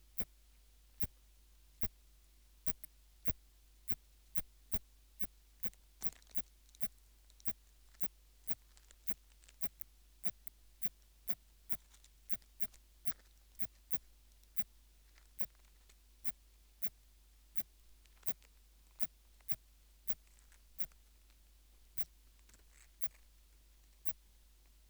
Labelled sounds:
Sickle-bearing Bush-cricket (Phaneroptera falcata)